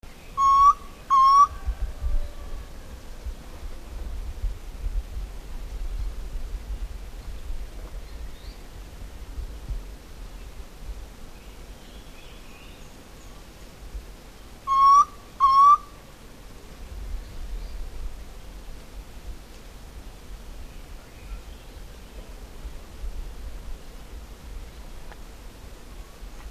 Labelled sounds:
White-throated Antpitta (Grallaria albigula)
- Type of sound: song
- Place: Calilegua NP, Jujuy, Argentina
- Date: 1997-01-10